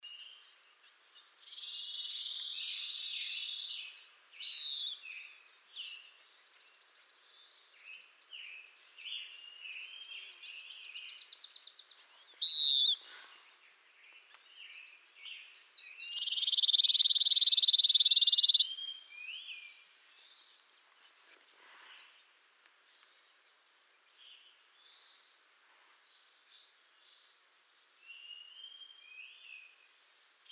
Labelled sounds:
Chipping Sparrow (Spizella passerina)
- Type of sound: song
- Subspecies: arizonae
- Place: Rucker Canyon, Chiricahua Mountains, United States
- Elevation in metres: 1800
- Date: 2015-05-31 07:14
- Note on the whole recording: interval shortened at 3:15; singing from about 7m up, near the top of scattered oaks on dry, open hillside; individual No 1 recorded today